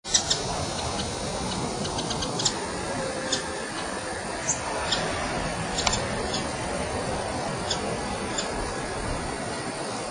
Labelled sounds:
Stripe-headed Sparrow (Peucaea ruficauda)
- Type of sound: call
- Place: Litibu, Nayarit, Mexico
- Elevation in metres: 0